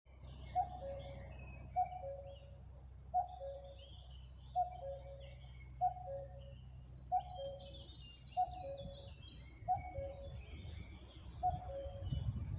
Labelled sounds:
Common Cuckoo (Cuculus canorus)
- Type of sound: song
- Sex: male
- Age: adult
- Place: Arrondissement de Chartres (near Saint-Prest), Eure-et-Loir, Centre-Val de Loire, France
- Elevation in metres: 150
- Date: 2021-04-29 16:02